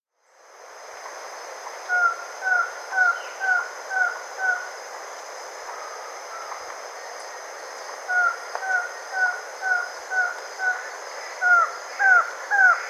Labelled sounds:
White-shouldered Antshrike (Thamnophilus aethiops)
- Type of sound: song
- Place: Pantiacolla Lodge, Madre de Dios, Peru
- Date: 2009-07-28 09:30
- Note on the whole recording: ID certainty 100%. (Archiv. tape 545 side A track 148 seq. A)